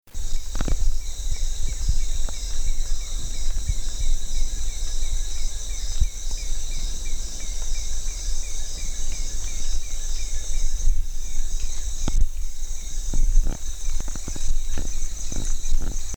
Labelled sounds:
Black-fronted Nunbird (Monasa nigrifrons)
- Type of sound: song
- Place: Peru Pantiacolla Lodge, Manu, Madre de Dios, Peru
- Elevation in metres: 350
- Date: 2003-09-06 17:00